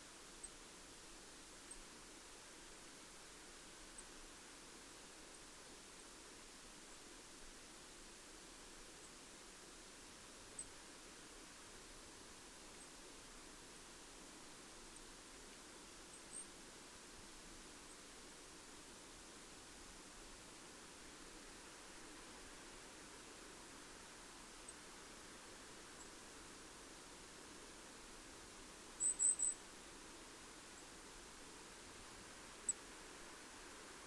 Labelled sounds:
Goldcrest (Regulus regulus)
- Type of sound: call